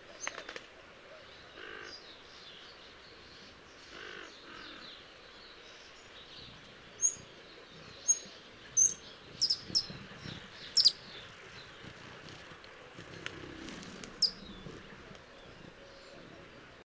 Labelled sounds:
Blue-throated Mountaingem (Lampornis clemenciae)